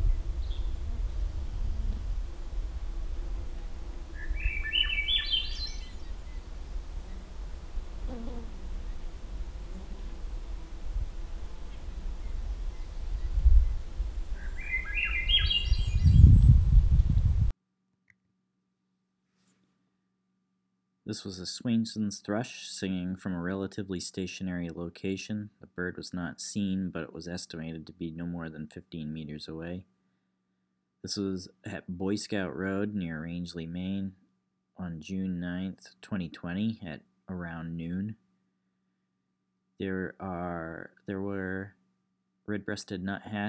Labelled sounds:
Swainson's Thrush (Catharus ustulatus)
- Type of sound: song